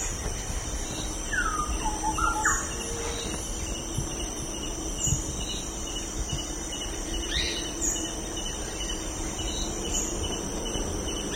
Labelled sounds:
Black-bellied Wren (Pheugopedius fasciatoventris)
- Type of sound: song